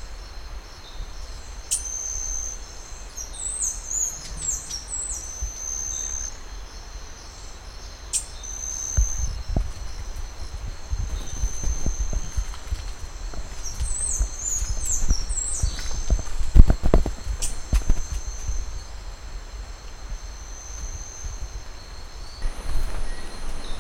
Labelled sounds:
Orange-billed Sparrow (Arremon aurantiirostris)
- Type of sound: song